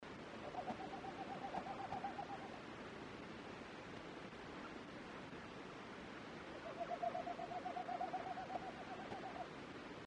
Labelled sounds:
Wilson's Snipe (Gallinago delicata)
- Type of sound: call, winnowing
- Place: Upper Eldridge Glacier, United States
- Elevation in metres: 1650
- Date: 2013-05-16 05:36